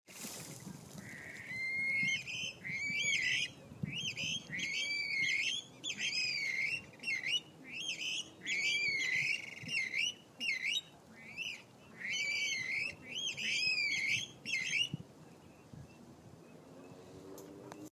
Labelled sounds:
Plumbeous Rail (Pardirallus sanguinolentus)
- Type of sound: call
- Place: El Calafate, Lago Argentino Department, Santa Cruz, Argentina
- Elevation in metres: 180
- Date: 2015-02-04 12:30
- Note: This seems to be multiple birds calling from a dense thicket of marsh grass about 10m away, likely responding to playback for Austral Rail (which did not respond). There were also Lake Ducks and Andean Ducks displaying in background but I'm not sure if it is audible on the recording. Weather was clear and about 60F, little wind